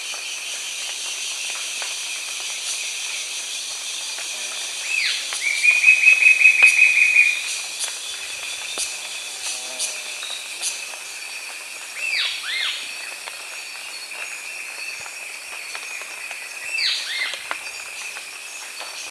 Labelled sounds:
East Amazonian Fire-eye (Pyriglena leuconota)